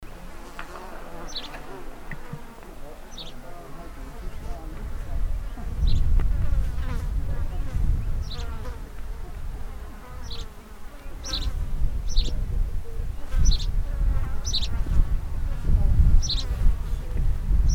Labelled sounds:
Saxaul Sparrow (Passer ammodendri)
- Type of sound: song
- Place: Sevrei, Omnogovi, Mongolia
- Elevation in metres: 1400
- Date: 2016-05-31 17:00